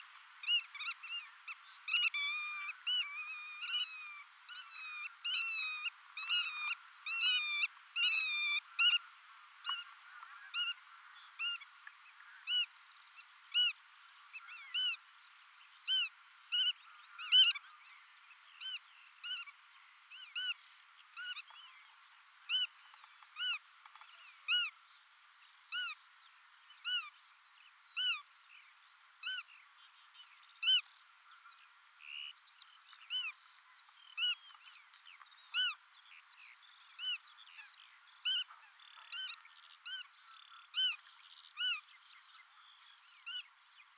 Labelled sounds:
Black-tailed Godwit (Limosa limosa)
- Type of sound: alarm call
- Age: adult
- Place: De Blankaart, Diksmuide, West-Vlaanderen, Belgium
- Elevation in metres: 0
- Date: 2022-06-02
- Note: Les barges à queue noire alarment au passage d'un busard des roseaux en vol de chasse